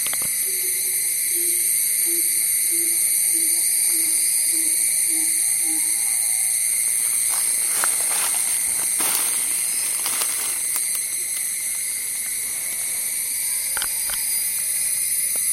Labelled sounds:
Black-hooded Coucal (Centropus steerii)
- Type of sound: call
- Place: Siburan Penal Colony Sablayan Mindoro, Philippines
- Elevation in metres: 100
- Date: 2015-03-30 07:00